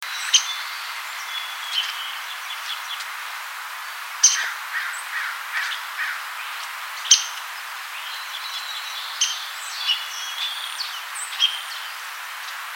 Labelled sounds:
Downy Woodpecker (Dryobates pubescens)
- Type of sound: call
- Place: 2310 North Wygant Street, North Portland, Multnomah County, Oregon, United States
- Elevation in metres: 60
- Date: 2020-04-15 08:42